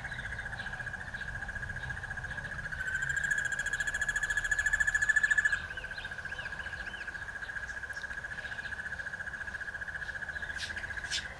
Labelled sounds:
Crested Barbet (Trachyphonus vaillantii)
- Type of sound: call